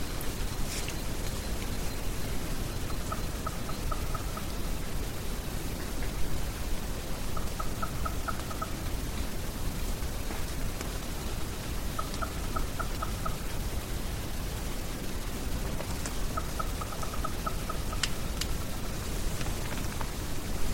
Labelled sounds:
Flores Scops Owl (Otus alfredi)
- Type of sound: song